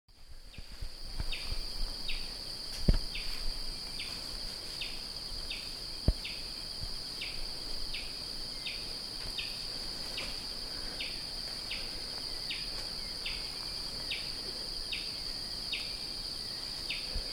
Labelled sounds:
Hepatic Tanager (Piranga hepatica)
- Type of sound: call
- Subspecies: albifacies
- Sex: male
- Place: Fince de Santa Theresa del Mogoton, Nueva Segovia, Nicaragua
- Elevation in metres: 1500
- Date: 2016-06-17 06:00
- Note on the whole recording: Calling from the top of a large pine in disturbed Pine-Oak forest